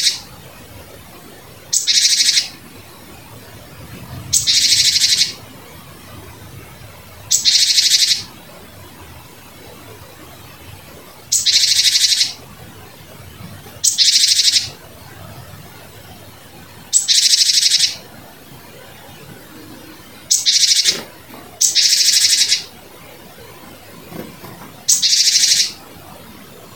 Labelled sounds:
Japanese Tit (Parus minor)
- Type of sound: call